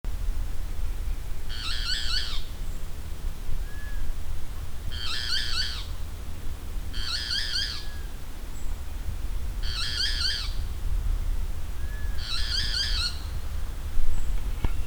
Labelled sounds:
Boat-billed Flycatcher (Megarynchus pitangua)
- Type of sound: call
- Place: Tenente Portela, Tenente Portela, Rio Grande do Sul, Brazil
- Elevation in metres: 420
- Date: 2009-09-26 00:00